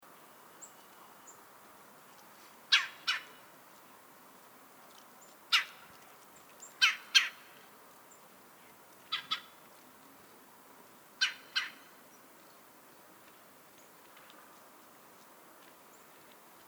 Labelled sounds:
Red-bellied Woodpecker (Melanerpes carolinus)
- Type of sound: call
- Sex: male
- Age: adult
- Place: Lancy Brook Wetlands Brookline / Mason, Hillsborough County, New Hampshire, United States
- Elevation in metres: 110
- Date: 2020-04-25 13:30